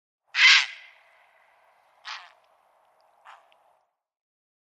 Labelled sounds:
Grey Heron (Ardea cinerea)
- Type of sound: call, flight call, nocturnal flight call
- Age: adult
- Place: Powiat bełchatowski, województwo łódzkie, Poland
- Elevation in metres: 200
- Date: 2020-08-20 18:00